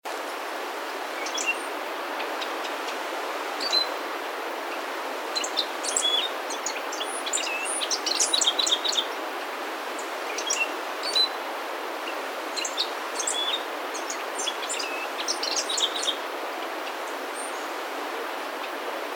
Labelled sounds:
Large-footed Finch (Pezopetes capitalis)
- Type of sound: call, duet, song
- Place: N of Trogon Lodge, W slope Cerro de la Muerte, Costa Rica
- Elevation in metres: 2900
- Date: 2001-03-22 09:00
- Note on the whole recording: Response to playback by pair, including excitement duets. Initially on the ground, but hopped up to sing after playback. Highly responsive to playback of the duet